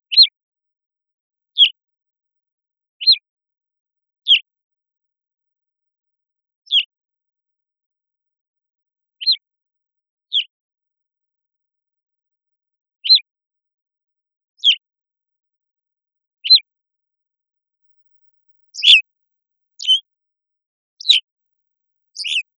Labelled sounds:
Buffy Pipit (Anthus vaalensis)
- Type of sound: song